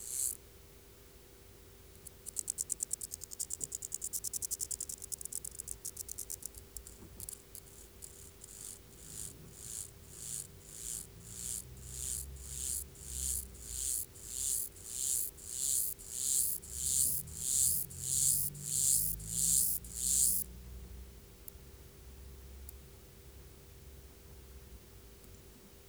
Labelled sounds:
Mottled Grasshopper (Myrmeleotettix maculatus)